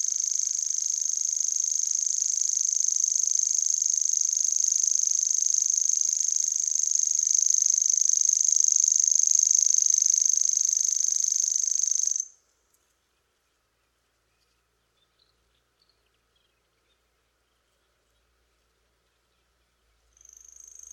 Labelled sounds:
Common Grasshopper Warbler (Locustella naevia)
- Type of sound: song